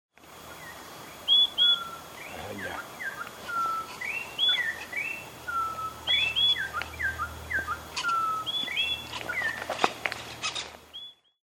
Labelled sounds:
Venezuelan Troupial (Icterus icterus)
- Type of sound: song
- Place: Parque Nacional Cerro Saroche. Estado Lara., Venezuela
- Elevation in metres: 800
- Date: 2015-01-25 01:30
- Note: Al principio se escucha un Saucito y detrás se escucha el turpial,tambien se escucha mi voz por el sorpresivo canto del Turpial